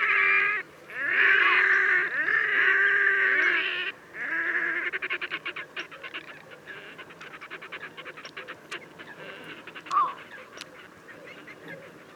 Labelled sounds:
Red-necked Grebe (Podiceps grisegena)